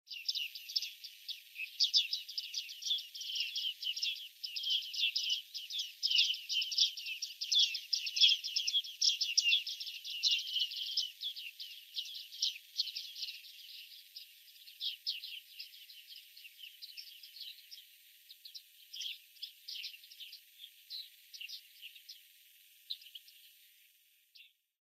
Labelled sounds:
Bearded Reedling (Panurus biarmicus)
- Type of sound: flight call
- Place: Coastal meadows near Põgari-Sassi, Estonia
- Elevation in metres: 0
- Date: 2017-09-15 09:07
- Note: Migrating birds but perhas also in nearby reed bed. Amplified. Recorded from webcam Põgari-Sassi, Ridala Parish, Lääne maakond, Estonia